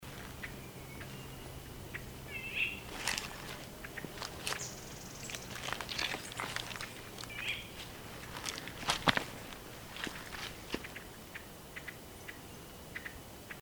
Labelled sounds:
Greater Scythebill (Drymotoxeres pucheranii)
- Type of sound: call
- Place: Farallones de Medina (Cundinamarca), Colombia
- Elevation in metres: 1900
- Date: 2011-02-06 08:00